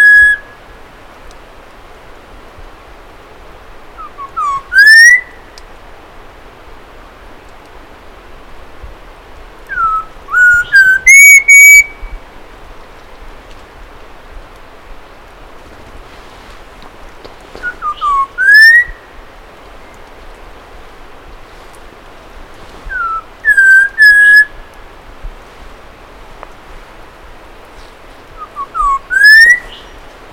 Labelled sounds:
Greater Ground Robin (Amalocichla sclateriana)
- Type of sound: song